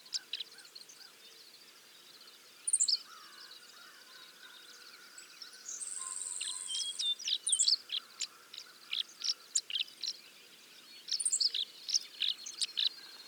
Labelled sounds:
Tree Swallow (Tachycineta bicolor)
- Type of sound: call